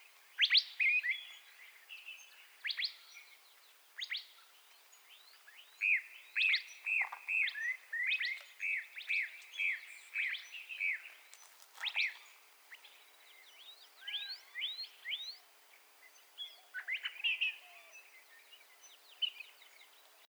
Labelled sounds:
Curve-billed Thrasher (Toxostoma curvirostre)